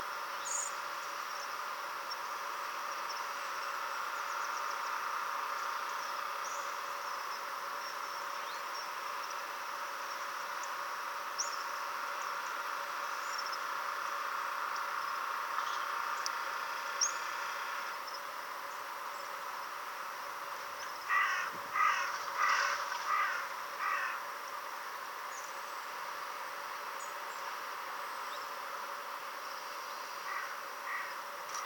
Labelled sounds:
Common Rosefinch (Carpodacus erythrinus)
- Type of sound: call
- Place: Île-de-Sein, Finistère, Bretagne, France
- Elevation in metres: 0
- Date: 2021-10-01 09:00